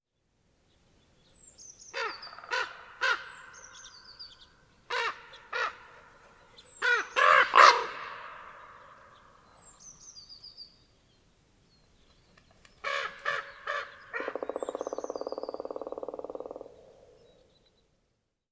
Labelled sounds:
Northern Raven (Corvus corax)
- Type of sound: flight call
- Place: Degersjön, Umeå Municipality, Västerbottens län, Sweden
- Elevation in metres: 50
- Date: 2022-03-21 07:00